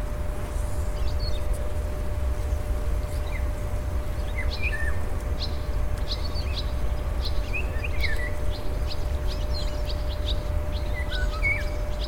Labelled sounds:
Eurasian Golden Oriole (Oriolus oriolus)
- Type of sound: song